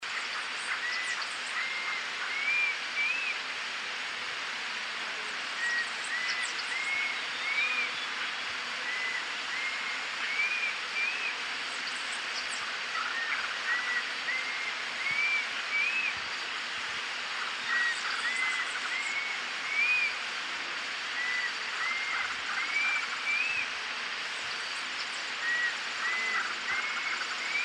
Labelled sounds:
Cinnamon Attila (Attila cinnamomeus)
- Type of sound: song
- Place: Rio Araguaia, Parque Estadual do Cantão, Pium, Tocantins, Brazil
- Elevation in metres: 170
- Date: 2000-01-26 6:15